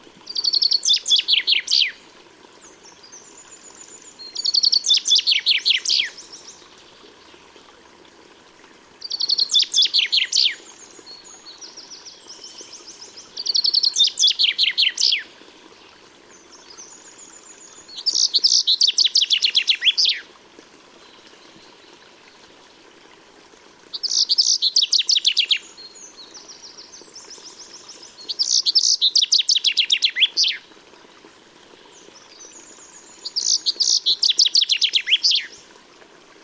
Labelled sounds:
Common Chaffinch (Fringilla coelebs)
- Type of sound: song
- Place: Hirkan, Azerbaijan
- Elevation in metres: 200
- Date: 2012-03-20 07:00
- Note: After four song strophes changes to a different song